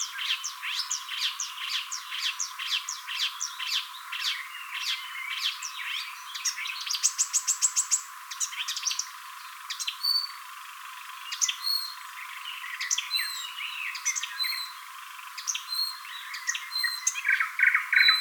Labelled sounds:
Marsh Warbler (Acrocephalus palustris)